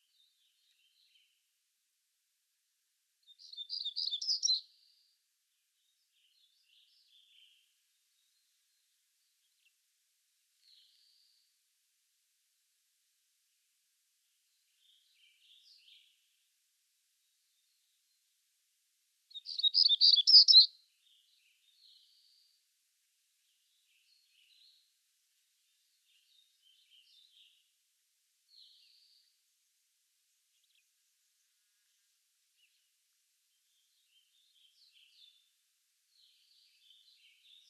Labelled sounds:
Black-throated Grey Warbler (Setophaga nigrescens)
- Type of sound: song